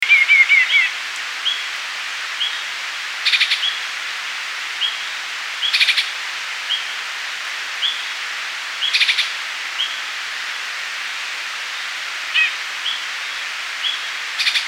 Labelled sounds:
Yellow-streaked Greenbul (Phyllastrephus flavostriatus)
- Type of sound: call
- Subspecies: vincenti
- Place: Ruo Gorge, Mt Mulanje, Southern Region, Malawi
- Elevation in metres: 1100
- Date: 2015-12-10 15:32